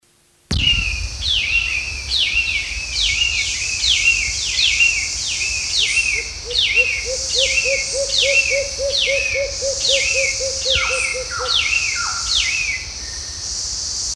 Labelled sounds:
Makira Cicadabird (Edolisoma salomonis)
- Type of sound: song
- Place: mid Baranaigasi Ridge, Makira, Solomon Islands
- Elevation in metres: 550
- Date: 2006-12-04 10:50
- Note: Not seen. Tape ref. B 596-600